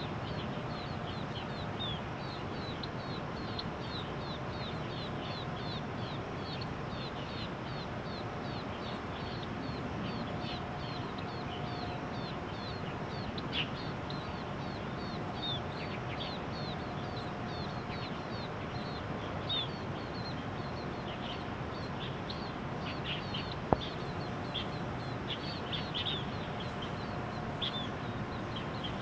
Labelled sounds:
Scaly-breasted Munia (Lonchura punctulata)